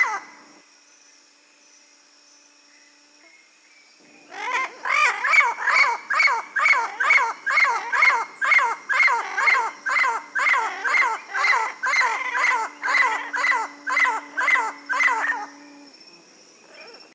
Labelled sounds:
Yellow-crowned Amazon (Amazona ochrocephala)
- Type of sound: call